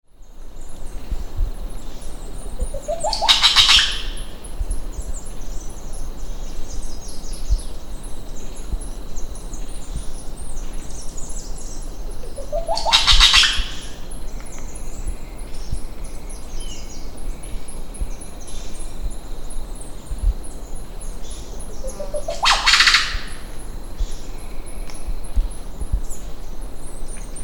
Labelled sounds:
Dusky-green Oropendola (Psarocolius atrovirens)
- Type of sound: song
- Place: Capiri, Marcapata, Cusco, Peru
- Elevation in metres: 1900
- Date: 2008-06-03 07:45